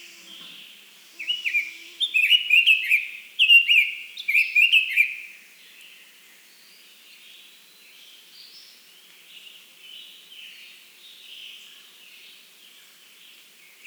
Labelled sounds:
Summer Tanager (Piranga rubra)
- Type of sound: song